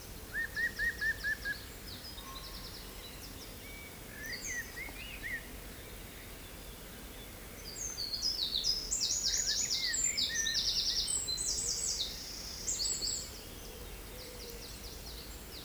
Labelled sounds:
European Green Woodpecker (Picus viridis)
- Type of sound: aberrant, long song, song
- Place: Gif-sur-Yvette, Essonne, Île-de-France, France
- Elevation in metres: 70
- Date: 2020-06-21 20:00